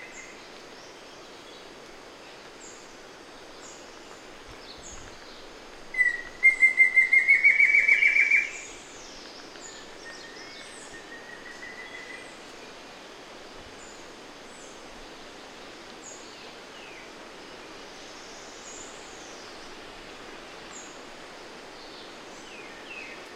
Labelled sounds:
Mayan Antthrush (Formicarius moniliger)
- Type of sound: song